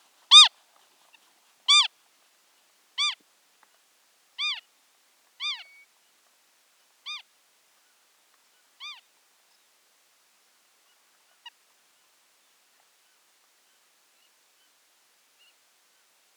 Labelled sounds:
Black-tailed Godwit (Limosa limosa)
- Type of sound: alarm call, call, flight call, song
- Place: Northeastern Region, Iceland
- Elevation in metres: 280
- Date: 2018-07-29 07:00